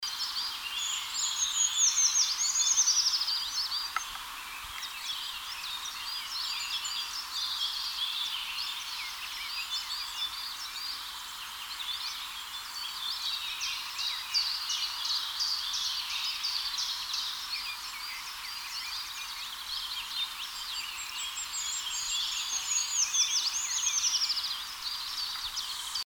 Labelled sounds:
Eurasian Treecreeper (Certhia familiaris)
- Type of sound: song
- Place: Meadow Nannhofen, Oberbayern, Bayern, Germany
- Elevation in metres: 550
- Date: 2017-05-17 09:00